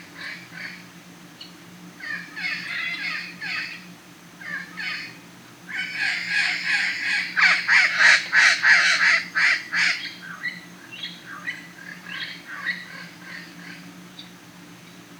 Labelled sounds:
Red-crowned Amazon (Amazona viridigenalis)